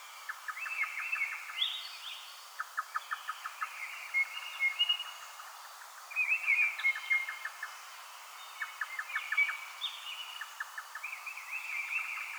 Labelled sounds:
Black-breasted Thrush (Turdus dissimilis)
- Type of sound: song